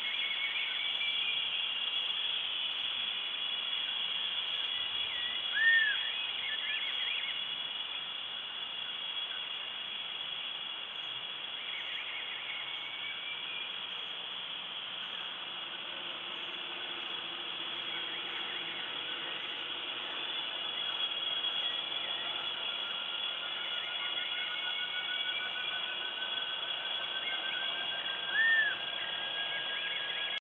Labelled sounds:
Swainson's Flycatcher (Myiarchus swainsoni)
- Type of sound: call